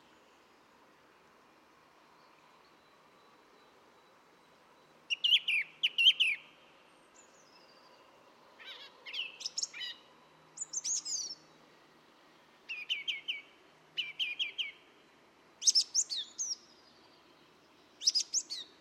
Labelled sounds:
Song Thrush (Turdus philomelos)
- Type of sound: song